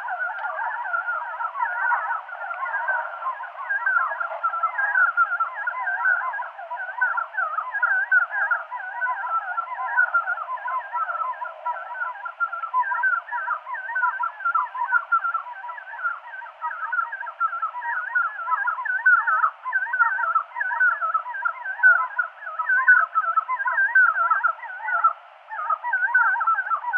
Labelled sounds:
Puna Tinamou (Tinamotis pentlandii)
- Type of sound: song